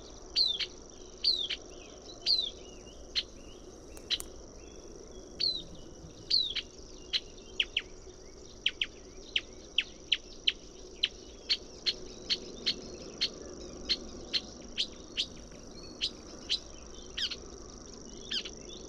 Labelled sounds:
Marsh Warbler (Acrocephalus palustris)